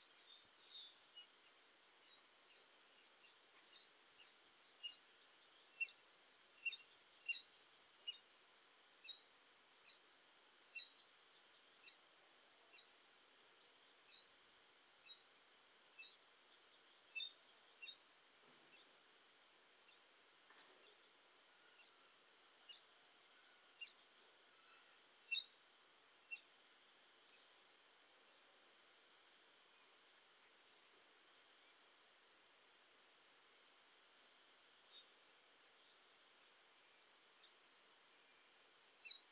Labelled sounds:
Pied Falconet (Microhierax melanoleucos)